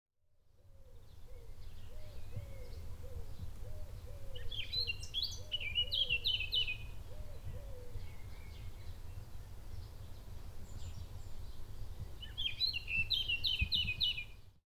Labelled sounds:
Eurasian Blackcap (Sylvia atricapilla)
- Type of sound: song
- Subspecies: pauluccii
- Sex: male
- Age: adult
- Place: Acquapendente, Provincia di Viterbo, Lazio, Italy
- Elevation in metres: 420
- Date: 2022-06-23 14:00